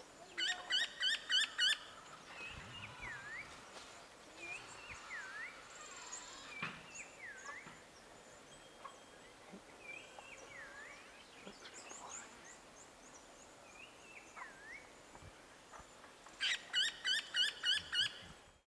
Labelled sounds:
Red-throated Wryneck (Jynx ruficollis)
- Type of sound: call